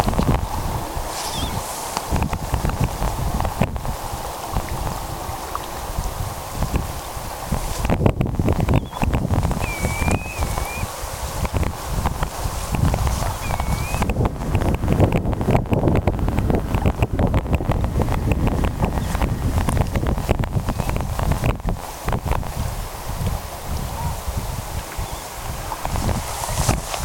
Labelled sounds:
American Golden Plover (Pluvialis dominica)
- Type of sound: flight call
- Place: Bugyi, Gyál District, Pest County, Hungary
- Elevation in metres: 90
- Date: 2020-10-14 11:55
- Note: Special thanks to Stanislas Wroza for confirming the ID as American Golden Plover. This recording was taken when the bird took off and flew away from the fishpond together with Grey Plovers (Pluvialis squatarola). The latter can be heard clearly on the recording, while the AGP utters weak, squeaky whistles at around 1, 9, 19 and 25 seconds. This call was repeated a number of times, also still on the ground, before takeoff, but this recording of the flying bird was all I managed